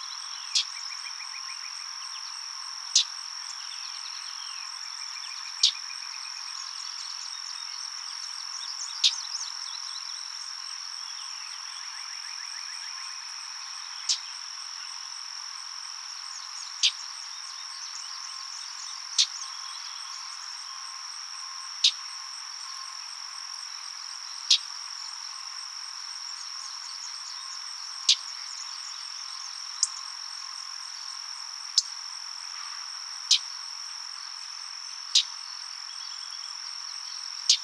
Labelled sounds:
Common Yellowthroat (Geothlypis trichas)
- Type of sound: call